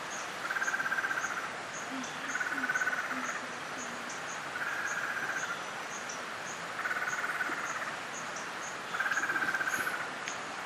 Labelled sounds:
Planalto Slaty Antshrike (Thamnophilus pelzelni)
- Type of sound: call
- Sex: male
- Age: adult
- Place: Monte Alegre, Comunidade Tinguizal Kalunga, Goiás, Brazil
- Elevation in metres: 460
- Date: 2023-03-25 7:11
- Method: in the hand